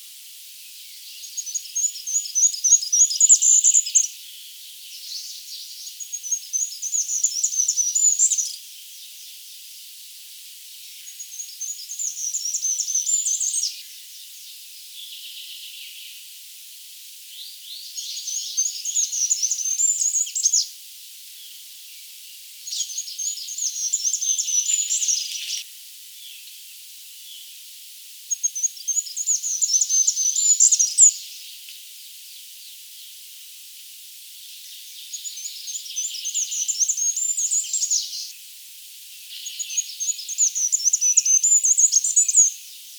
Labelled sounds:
Goldcrest (Regulus regulus)
- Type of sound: song
- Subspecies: buturlini
- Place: Stepantsminda, Mtskheta-Mtianeti, Georgia
- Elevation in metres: 1900
- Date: 2019-06-04 09:30
- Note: song, noise between strophes cut out